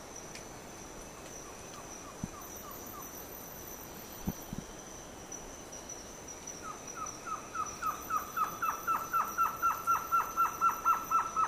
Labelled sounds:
Green-backed Trogon (Trogon viridis)
- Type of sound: song